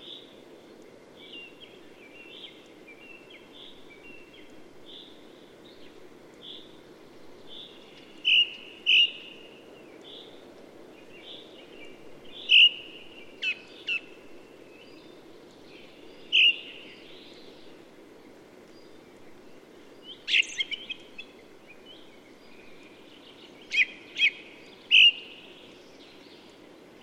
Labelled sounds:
Ring Ouzel (Turdus torquatus)
- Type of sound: song